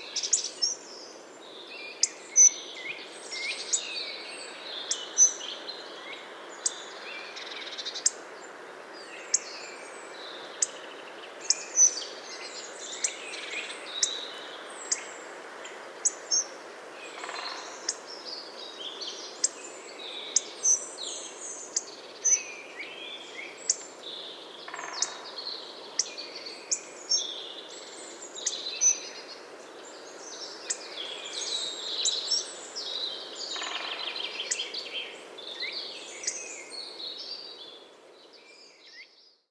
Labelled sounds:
Hawfinch (Coccothraustes coccothraustes)
- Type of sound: call